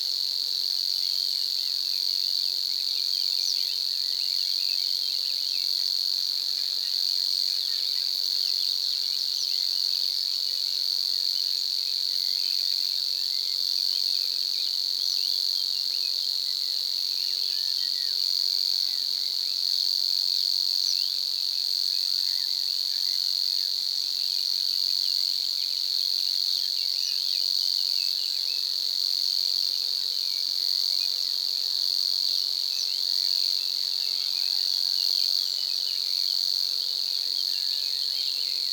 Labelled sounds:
Savi's Warbler (Locustella luscinioides)